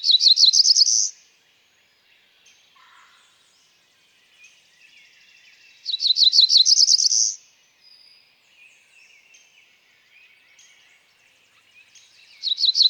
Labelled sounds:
Cerulean Warbler (Setophaga cerulea)